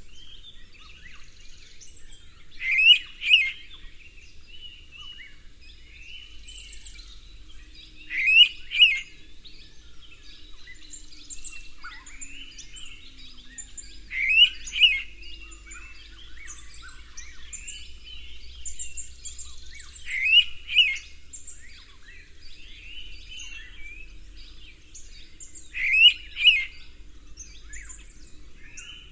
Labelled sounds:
Indian Pitta (Pitta brachyura)
- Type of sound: call